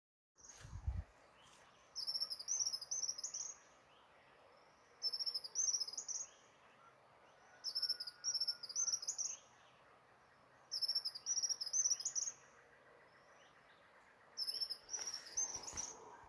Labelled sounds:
Tropical Kingbird (Tyrannus melancholicus)
- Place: Paso Pindo, Ybycuí, Paraguarí, Paraguay
- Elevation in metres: 220
- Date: 2021-03-13 06:30